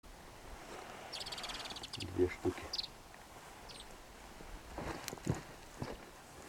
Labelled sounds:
Alpine Accentor (Prunella collaris)
- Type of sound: call, flight call
- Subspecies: montana
- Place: Lerik, Ardabil Province, Azerbaijan
- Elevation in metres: 2200
- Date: 2019-04-08 13:30